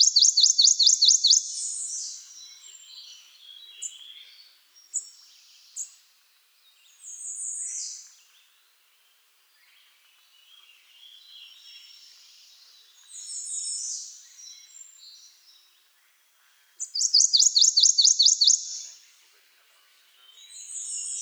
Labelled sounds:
Prothonotary Warbler (Protonotaria citrea)
- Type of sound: song